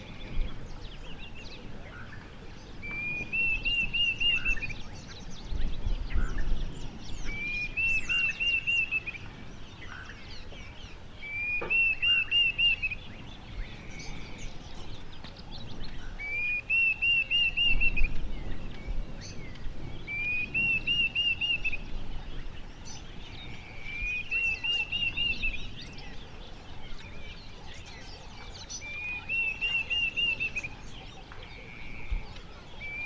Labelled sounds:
Diederik Cuckoo (Chrysococcyx caprius)
- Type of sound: song